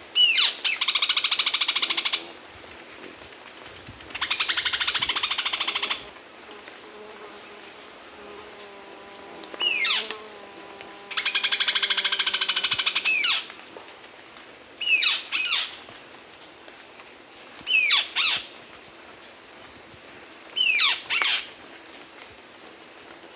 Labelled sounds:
East Amazonian Fire-eye (Pyriglena leuconota)